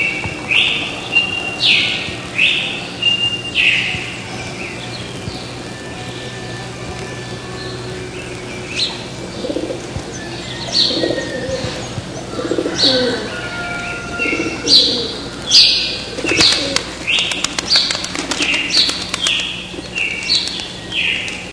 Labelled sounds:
Rock Dove (Columba livia)
- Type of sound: song